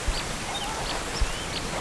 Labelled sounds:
Little Bee-eater (Merops pusillus)
- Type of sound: call
- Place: Kilombero river (sailing on the river), near Ifakara bridge, Ulanga, Morogoro Region, Tanzania
- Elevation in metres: 245
- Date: 2019-06-29 09:45